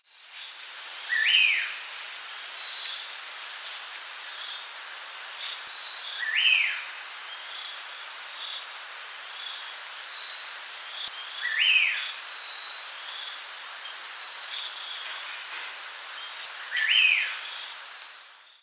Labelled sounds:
Pauraque (Nyctidromus albicollis)
- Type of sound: song
- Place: Talari Mountain Lodge, Costa Rica
- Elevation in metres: 850
- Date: 2019-07-22 18:00
- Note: This bird had a slightly different accent than the birds here in the Lower Rio Grande Valley (Texas)!